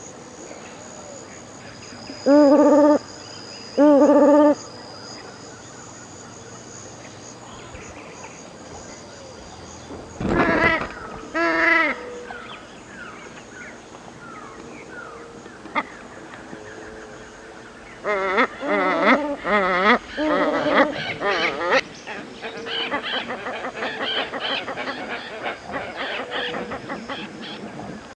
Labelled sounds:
Orinoco Goose (Neochen jubata)
- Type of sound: flight call, song
- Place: Rio Araguaia, Santana do Araguaia, Pará, Brazil
- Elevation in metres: 170
- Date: 2004-05-10 08:45
- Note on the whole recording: DCB 476-1